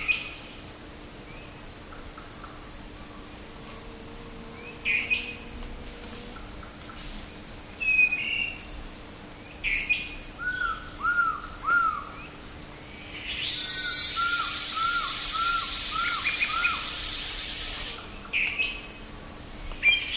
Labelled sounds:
Lawrence's Thrush (Turdus lawrencii)